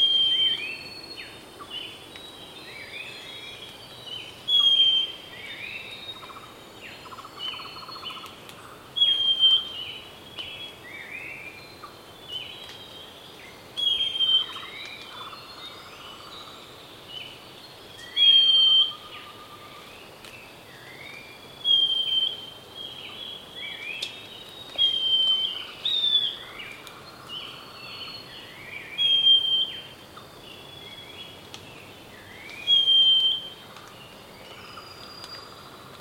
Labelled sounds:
Eyebrowed Wren-Babbler (Napothera epilepidota)